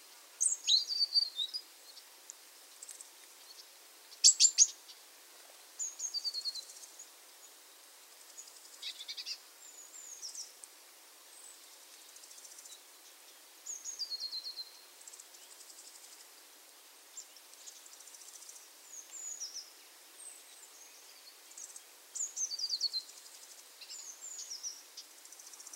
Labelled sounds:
Eurasian Blue Tit (Cyanistes caeruleus)